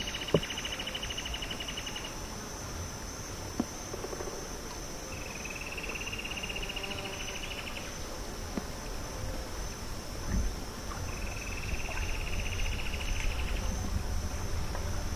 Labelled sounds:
Amazonian Streaked Antwren (Myrmotherula multostriata)
- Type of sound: song